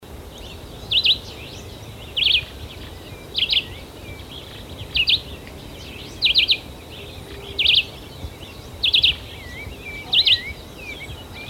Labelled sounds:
Chivi Vireo (Vireo chivi)
- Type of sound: song
- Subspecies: chivi
- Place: Salta: Vaqueros, 12 km N Salta, Argentina
- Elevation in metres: 1290
- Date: 2015-01-28 07:22
- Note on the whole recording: Shrubbery along dry river bed in semi-humid area